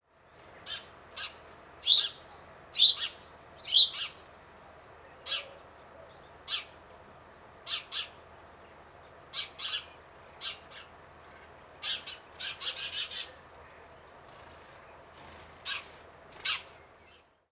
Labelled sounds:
House Sparrow (Passer domesticus)
- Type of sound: alarm call, call
- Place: Cordes-sur-Ciel, Tarn, Occitanie, France
- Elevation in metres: 280
- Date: 2022-01-16 09:55
- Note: High-pass filtered (750Hz, 6dB). r-05 + clippy em272 stereo